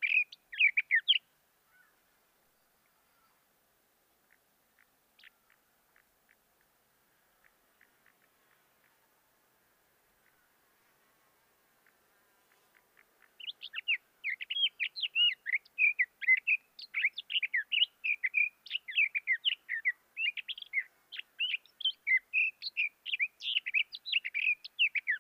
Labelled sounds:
Sage Thrasher (Oreoscoptes montanus)
- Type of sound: song